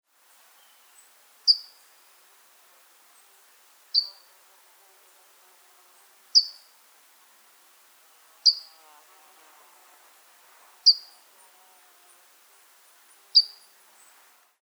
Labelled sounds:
Rufous-collared Sparrow (Zonotrichia capensis)
- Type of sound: call
- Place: Reserva Rio Blanco, Aguas de Manizales, Manizales, Colombia
- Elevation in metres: 2200
- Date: 2017-02-02 11:16
- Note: Habitat: secondary forest, garden